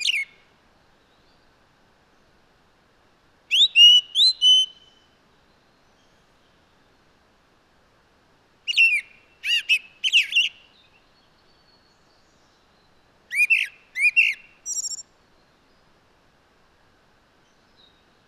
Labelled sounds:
Grey-winged Blackbird (Turdus boulboul)
- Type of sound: song